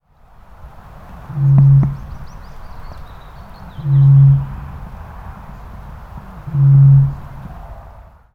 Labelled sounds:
Eurasian Bittern (Botaurus stellaris)
- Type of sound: song
- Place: Hille hembygdsgård Gävle, Gävle Municipality, Gavleborg County, Sweden
- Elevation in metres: 10
- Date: 2023-05-09 10:30